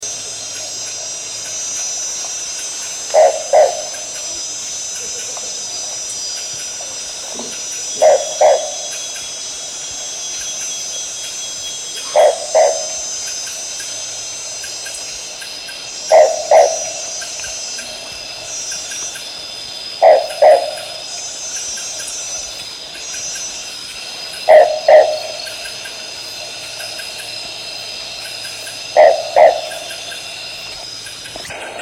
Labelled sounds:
Halmahera Boobook (Ninox hypogramma)
- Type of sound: song
- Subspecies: hypogramma
- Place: Kali Batu Putih, Halmahera, Indonesia
- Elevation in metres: 90
- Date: 1989-07-15 21:00